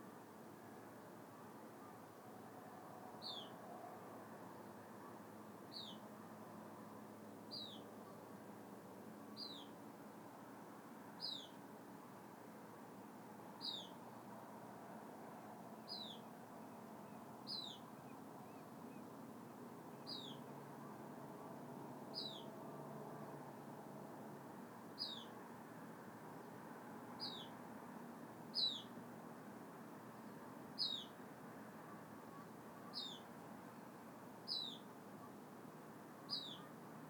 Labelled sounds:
Black Phoebe (Sayornis nigricans)
- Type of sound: call